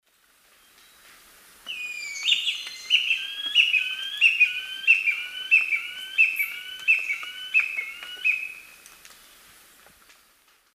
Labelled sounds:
Strong-billed Woodcreeper (Xiphocolaptes promeropirhynchus)
- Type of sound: song
- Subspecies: promeropirhynchus
- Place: Pichincha: 1-4 km SSW of Tandayapa, Ecuador
- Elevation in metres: 2000